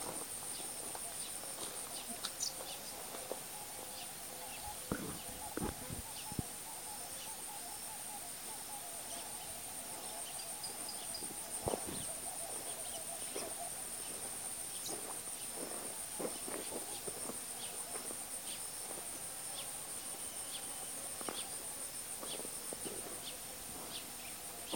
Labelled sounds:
Black-faced Firefinch (Lagonosticta larvata)
- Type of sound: call
- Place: Mole National Park, Ghana
- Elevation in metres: 150
- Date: 2021-11-02 16:00
- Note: Observing one male bird quite close that appeared to be part of a small loose flock. Not 100% sure it was this bird that made the sporadic call notes